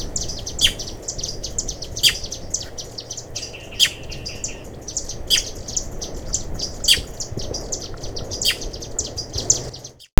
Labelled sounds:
Tropical Mockingbird (Mimus gilvus)
- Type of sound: call
- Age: adult
- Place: Localidad Sendero Manglar al Este de Sisal, Mexico
- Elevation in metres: 0
- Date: 2024-01-21 09:00